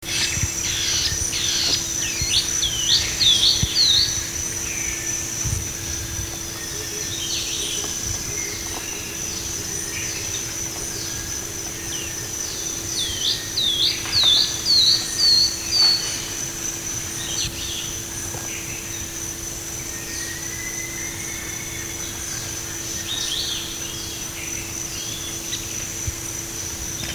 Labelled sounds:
Long-winged Antwren (Myrmotherula longipennis)
- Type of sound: song
- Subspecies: zimmeri
- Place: Gareno Lodge, 80km east of Tena, Napo, Ecuador
- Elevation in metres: 400
- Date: 2007-02-08 08:00